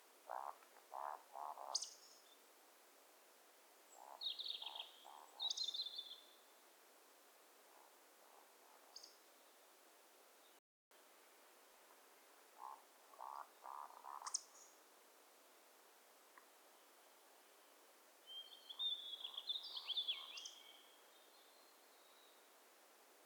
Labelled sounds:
Eurasian Woodcock (Scolopax rusticola)
- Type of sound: flight call
- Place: Stolowe Mts. NP, Kudowa-Zdrój, kłodzki, Województwo dolnośląskie, Poland
- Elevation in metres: 750
- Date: 2021-06-10 20:00
- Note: boreal forest (probably 2 different males)